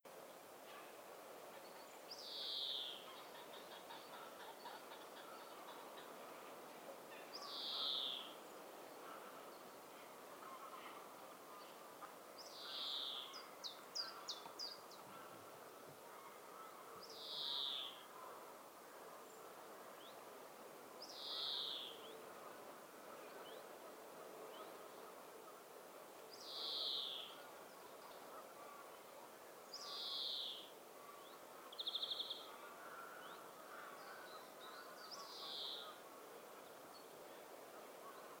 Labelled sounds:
European Greenfinch (Chloris chloris)
- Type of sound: song
- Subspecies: chloris
- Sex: male
- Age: adult
- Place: Lexmond, Vijfheerenlanden, Zuid-Holland, Netherlands
- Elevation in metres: 0
- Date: 2020-03-31 10:00